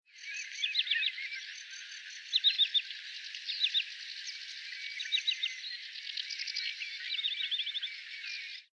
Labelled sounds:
Wood Sandpiper (Tringa glareola)